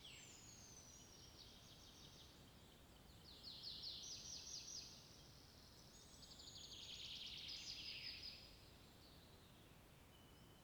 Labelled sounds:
Tree Pipit (Anthus trivialis)
- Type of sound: song